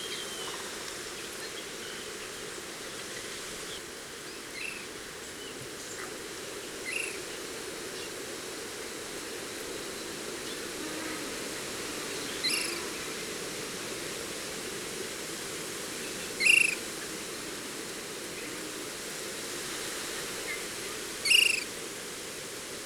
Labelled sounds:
Short-crested Flycatcher (Myiarchus ferox)
- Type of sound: song